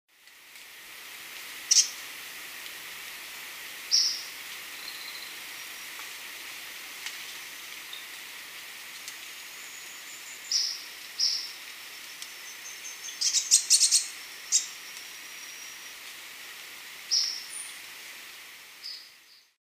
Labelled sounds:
Ornate Flycatcher (Myiotriccus ornatus)
- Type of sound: agitated calls
- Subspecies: stellatus
- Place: Esmeraldas: Río Negro Chico, S of Alto Tambo, Ecuador
- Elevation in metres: 1100
- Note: Moore et al. 2013: Bird Sounds of Ecuador DVD During territorial dispute